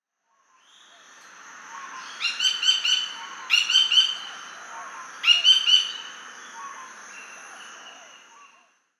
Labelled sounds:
Torresian Kingfisher (Todiramphus sordidus)
- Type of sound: call
- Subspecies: sordidus
- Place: Cairns North, Cairns Regional, Queensland, Australia
- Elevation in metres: 0
- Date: 2017-01-22 07:00